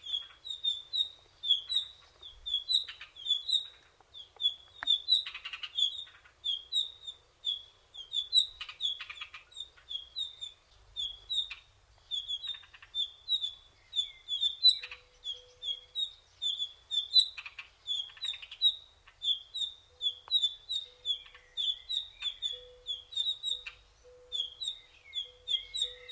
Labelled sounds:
Blue Rock Thrush (Monticola solitarius)
- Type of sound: alarm call